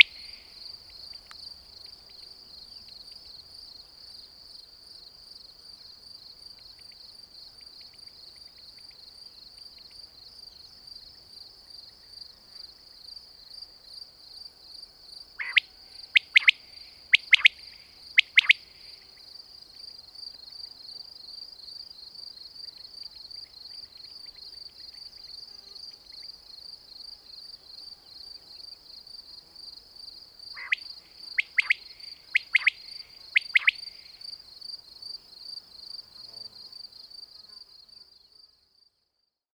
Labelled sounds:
Common Quail (Coturnix coturnix)
- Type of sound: song